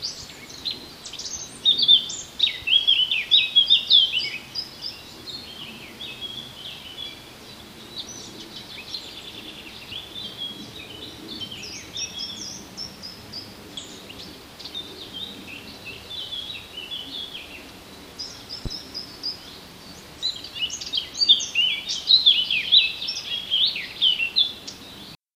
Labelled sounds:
Eurasian Blackcap (Sylvia atricapilla)